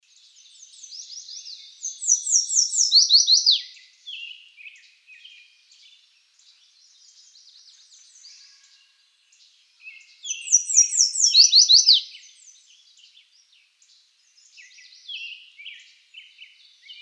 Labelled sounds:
American Yellow Warbler (Setophaga aestiva)
- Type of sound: song
- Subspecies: amnicola
- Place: Beatton Provincial Park, British Columbia, Canada
- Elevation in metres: 700
- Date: 2014-06-18 06:56